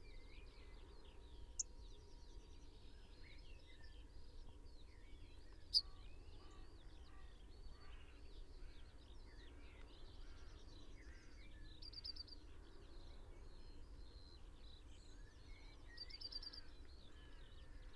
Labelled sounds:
Yellowhammer (Emberiza citrinella)
- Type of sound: call